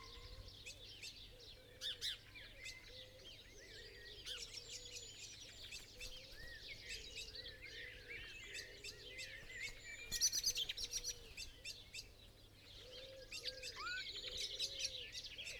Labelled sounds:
Common Blackbird (Turdus merula)
- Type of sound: song